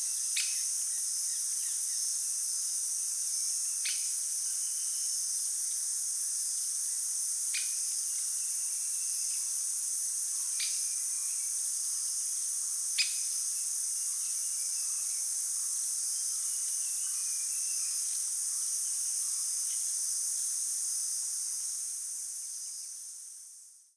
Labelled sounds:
Stripe-breasted Woodpecker (Dendrocopos atratus)
- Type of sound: call